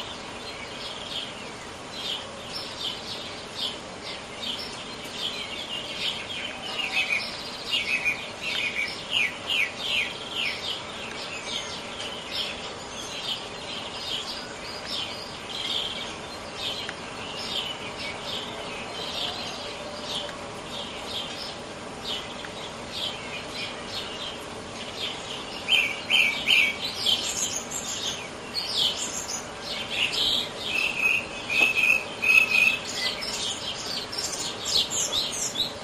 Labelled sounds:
Song Thrush (Turdus philomelos)
- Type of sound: song